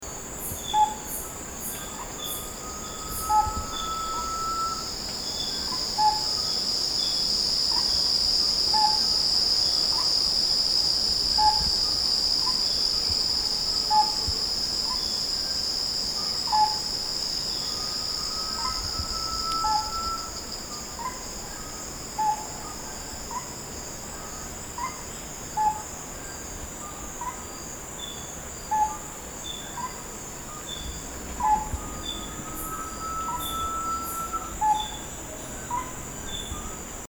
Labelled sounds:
Black-crowned Pitta (Erythropitta ussheri)
- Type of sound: song
- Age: adult
- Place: Gomantong Caves, Kinabatangan, Sabah, Borneo, Malaysia
- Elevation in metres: 30
- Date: 2022-05-28 16:00